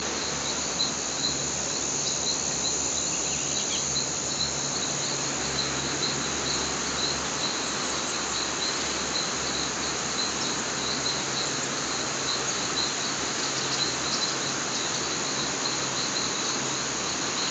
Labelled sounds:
Yellow-tufted Woodpecker (Melanerpes cruentatus)
- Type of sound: song
- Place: Santa María, Boyacá, Colombia
- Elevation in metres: 750
- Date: 2016-05-19 08:41